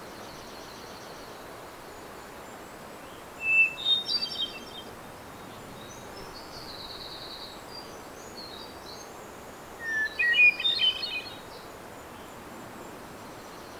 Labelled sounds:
Hermit Thrush (Catharus guttatus)
- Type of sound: song